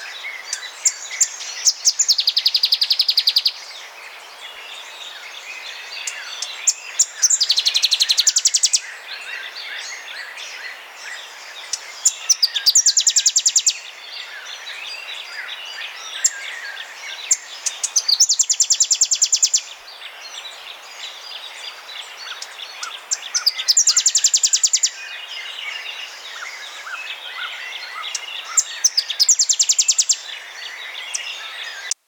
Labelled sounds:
Variable Sunbird (Cinnyris venustus)
- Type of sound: song